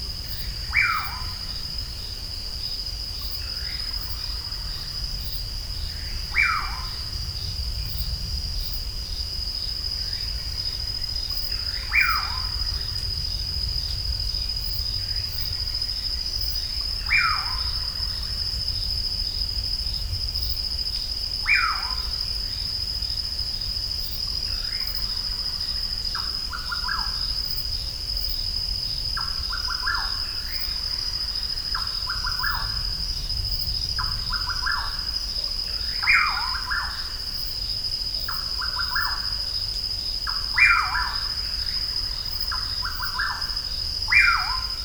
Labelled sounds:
Pauraque (Nyctidromus albicollis)
- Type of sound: song